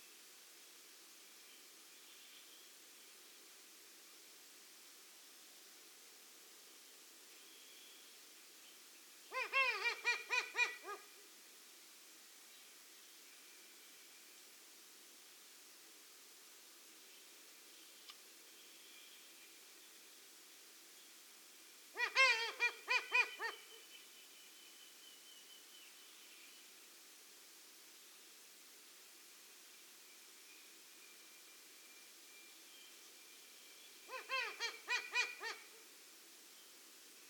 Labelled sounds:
Eurasian Eagle-Owl (Bubo bubo)
- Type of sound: call